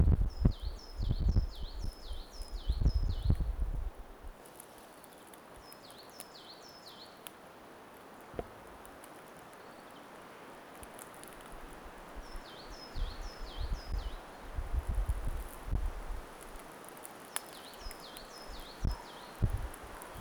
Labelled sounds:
Coal Tit (Periparus ater)
- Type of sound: song
- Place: Gmina Białowieża, Hajnówka County, Podlaskie Voivodeship, Poland
- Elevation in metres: 170
- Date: 2019-05-06 11:00